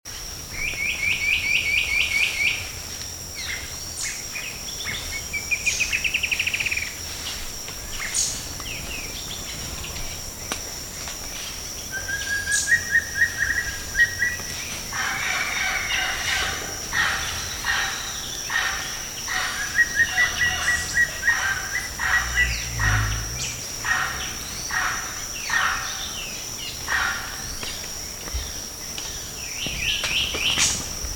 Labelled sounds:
Wing-barred Piprites (Piprites chloris)